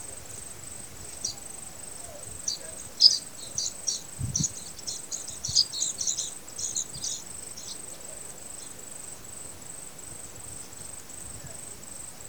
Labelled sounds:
Bronze Mannikin (Spermestes cucullata)
- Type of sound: call, subsong
- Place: Bank of River Benue (near Jimeta), Adamawa, Nigeria
- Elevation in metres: 150
- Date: 2020-11-30 15:00